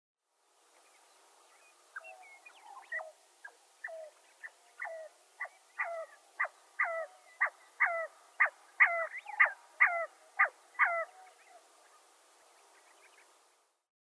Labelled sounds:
Scaled Quail (Callipepla squamata)
- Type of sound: song
- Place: Kansas Settlement area, near Willcox, Cochise County, Arizona, United States
- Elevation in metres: 1300
- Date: 2012-02-05 14:00